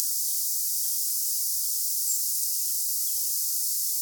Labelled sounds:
Savannah Sparrow (Passerculus sandwichensis)
- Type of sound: nocturnal flight call
- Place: Rahway, Union County, New Jersey, United States
- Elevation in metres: 10
- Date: 2021-04-20 01:00